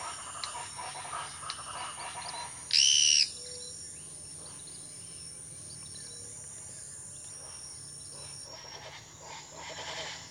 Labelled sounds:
Pale-eyed Pygmy Tyrant (Atalotriccus pilaris)
- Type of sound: song